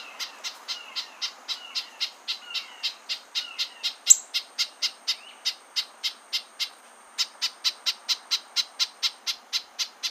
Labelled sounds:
White-eyed Vireo (Vireo griseus)
- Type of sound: alarm call